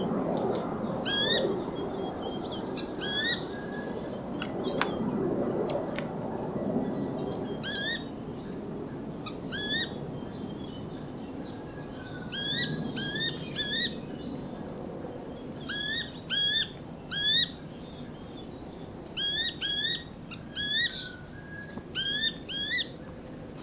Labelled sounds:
Rufous Spinetail (Synallaxis unirufa)
- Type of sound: call, song
- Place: Parque Natural Chicaque, Colombia
- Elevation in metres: 2100
- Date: 2016-04-01 07:00